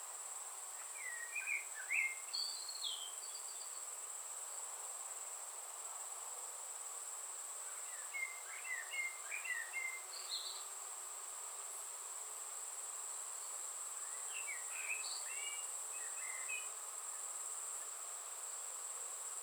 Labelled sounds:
Common Blackbird (Turdus merula)